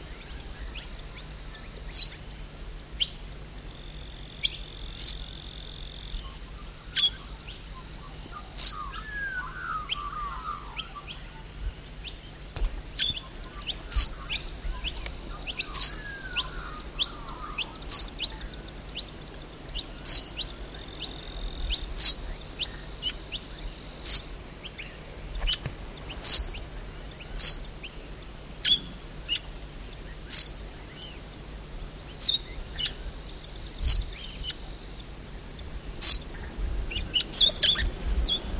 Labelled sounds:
Red-rumped Parrot (Psephotus haematonotus)
- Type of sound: call